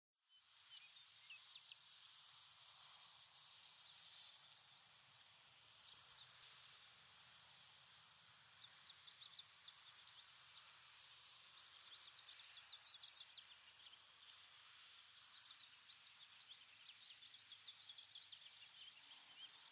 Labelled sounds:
Grasshopper Sparrow (Ammodramus savannarum)
- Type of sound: song
- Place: Hollenbeck Canyon Trail, Jamul, San Diego County, California, United States
- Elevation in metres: 240
- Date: 2013-03-24 07:27